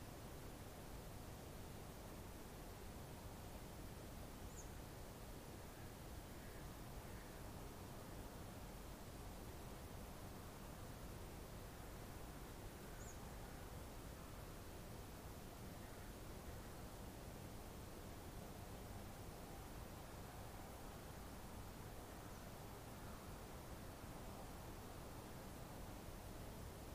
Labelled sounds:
Hawfinch (Coccothraustes coccothraustes)
- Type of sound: nocturnal flight call
- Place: Saint-Avertin, Indre-et-Loire, Centre-Val de Loire, France
- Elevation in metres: 80
- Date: 2020-05-18 02:06